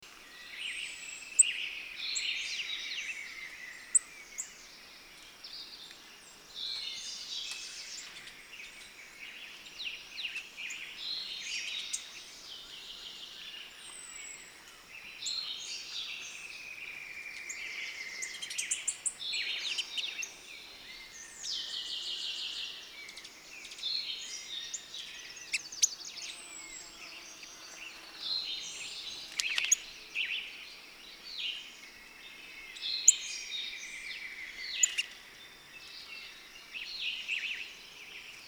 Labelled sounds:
Red-headed Tanager (Piranga erythrocephala)
- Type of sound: call
- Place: Cerro La Bufa, San Sebastián del Oeste, Jalisco, Mexico
- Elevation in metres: 2500
- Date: 2015-05-26 07:00
- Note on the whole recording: natural vocalizations; calls from the same flock as in XC265141